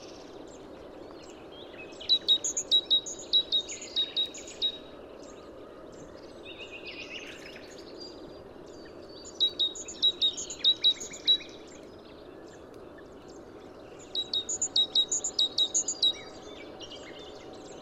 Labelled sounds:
Great Tit (Parus major)
- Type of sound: song